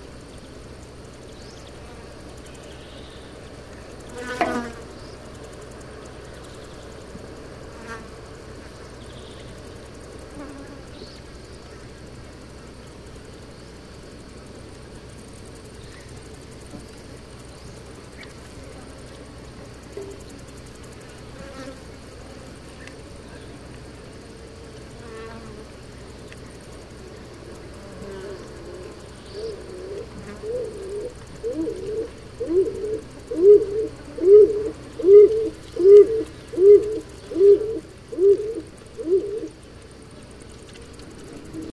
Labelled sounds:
Stock Dove (Columba oenas)
- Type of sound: song